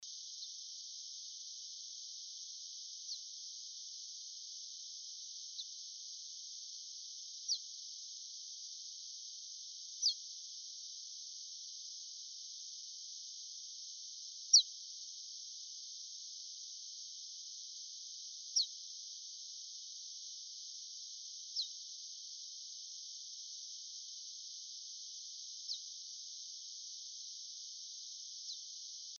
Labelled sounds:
Ortolan Bunting (Emberiza hortulana)
- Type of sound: flight call
- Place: Lommel, Limburg, Vlaams Gewest, Belgium
- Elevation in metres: 50
- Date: 2018-09-05 08:26